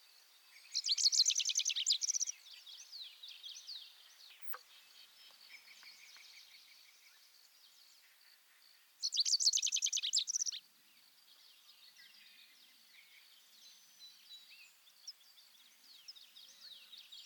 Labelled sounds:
Rufous-crowned Sparrow (Aimophila ruficeps)
- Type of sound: song